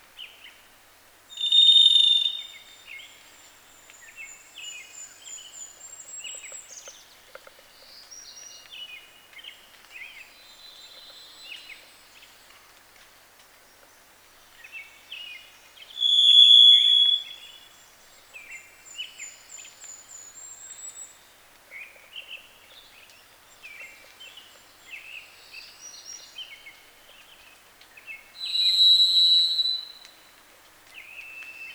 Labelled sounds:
Varied Thrush (Ixoreus naevius)
- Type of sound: song